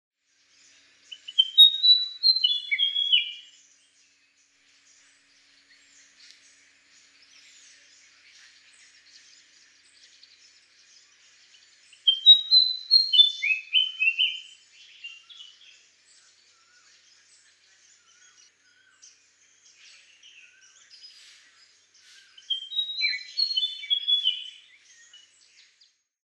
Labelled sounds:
White-browed Fantail (Rhipidura aureola)
- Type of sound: song
- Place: Udawalawa area, Sri Lanka
- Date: 2016-03-29 7:00